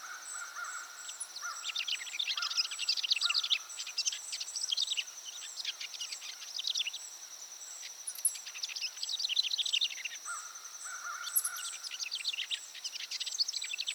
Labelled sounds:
House Wren (Troglodytes aedon)
- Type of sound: song